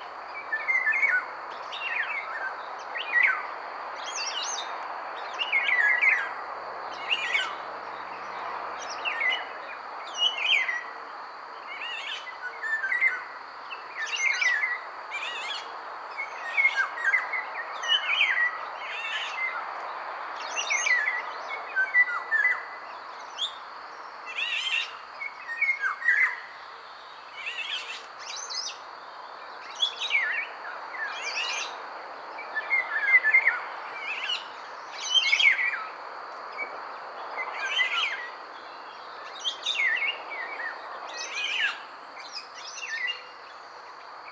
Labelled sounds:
Eurasian Golden Oriole (Oriolus oriolus)